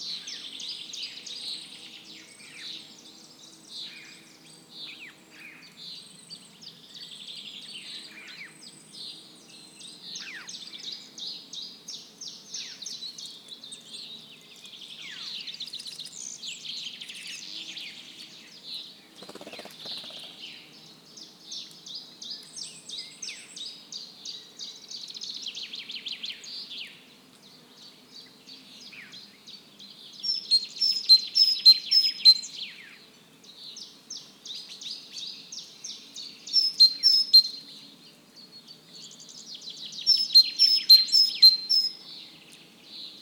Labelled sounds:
Great Tit (Parus major)
- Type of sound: song